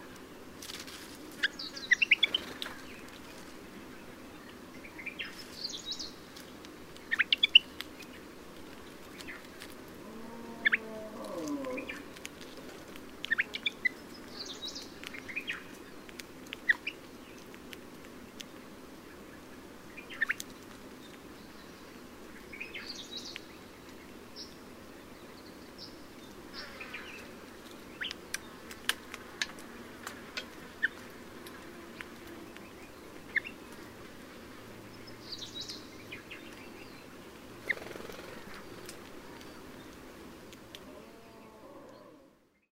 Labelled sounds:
Arabian Golden-winged Grosbeak (Rhynchostruthus percivali)
- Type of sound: call